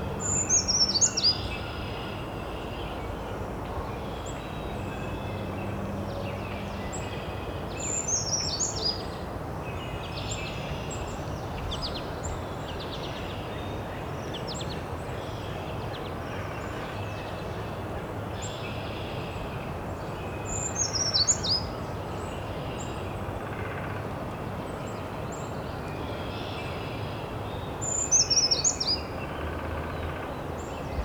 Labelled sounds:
Brown Creeper (Certhia americana)